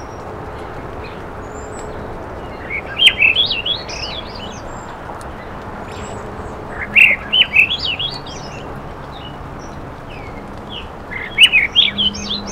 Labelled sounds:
Swainson's Thrush (Catharus ustulatus)